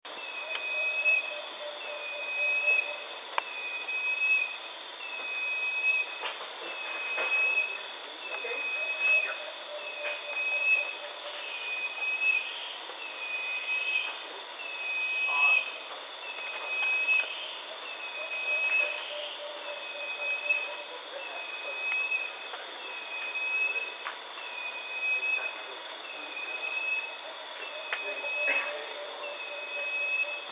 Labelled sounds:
Black-headed Tailorbird (Orthotomus nigriceps)
- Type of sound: song
- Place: Mindanao: Bislig; PICOP, Philippines
- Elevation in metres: 100
- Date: 2010-04-18
- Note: Probably same bird(s) as XC268961